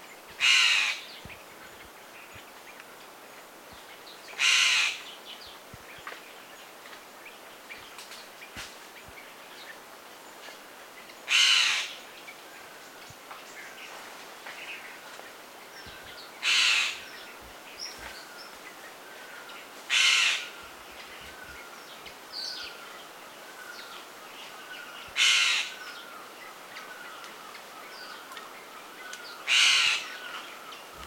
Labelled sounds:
Collared Treepie (Dendrocitta frontalis)
- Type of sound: call